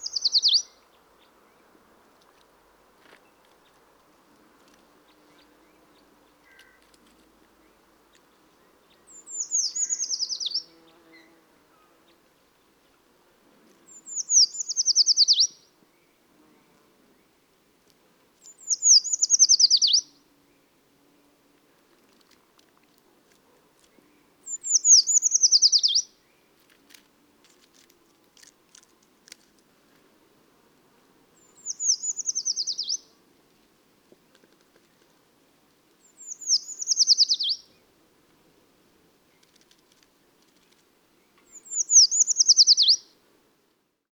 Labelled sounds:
Eurasian Treecreeper (Certhia familiaris)
- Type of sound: song